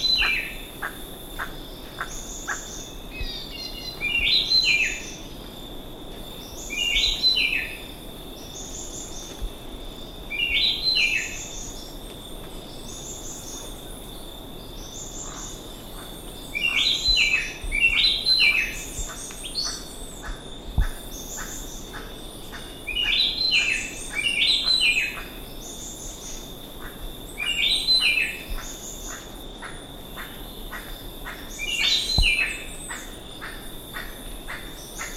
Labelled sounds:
Grey-breasted Wood Wren (Henicorhina leucophrys)